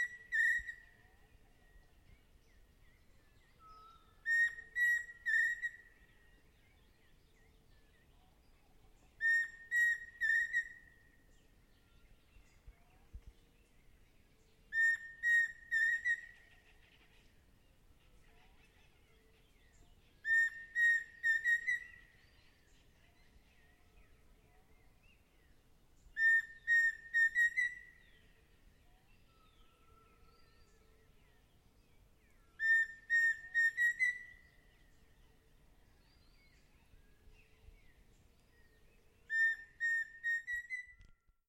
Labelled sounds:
Pheasant Cuckoo (Dromococcyx phasianellus)
- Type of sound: song